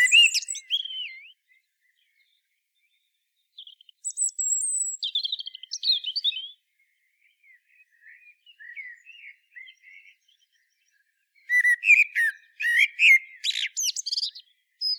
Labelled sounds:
Common Blackbird (Turdus merula)
- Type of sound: song